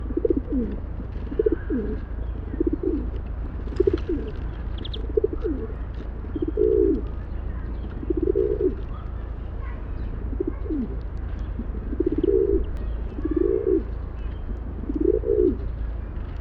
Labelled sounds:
Rock Dove (Columba livia)
- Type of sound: song
- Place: Tartu, Tartu City, Tartu maakond, Estonia
- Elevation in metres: 70
- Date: 2021-01-19 10:00
- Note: HPF, LPF, NR